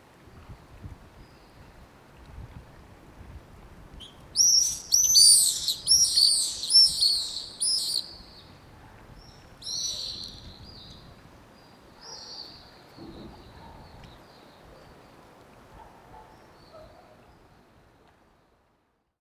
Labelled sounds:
Pallid Swift (Apus pallidus)